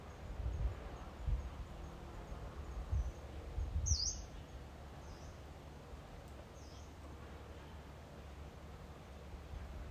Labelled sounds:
Yellow-browed Warbler (Phylloscopus inornatus)
- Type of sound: call
- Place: Dongyin Jie-shou Memorial Hall, Taiwan
- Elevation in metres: 60
- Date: 2023-11-01 11:00